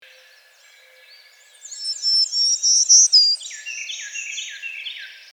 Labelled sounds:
Prairie Warbler (Setophaga discolor)
- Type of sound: song
- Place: Buffalo Creek, Ouachita NF, Scott Co., Arkansas, United States
- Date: 2009-04-28 09:10
- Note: atypical song strophe